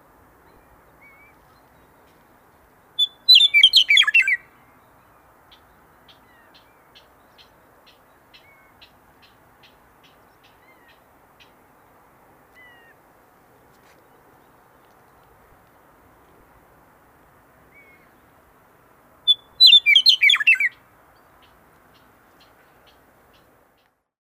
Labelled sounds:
Western Meadowlark (Sturnella neglecta)
- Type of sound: song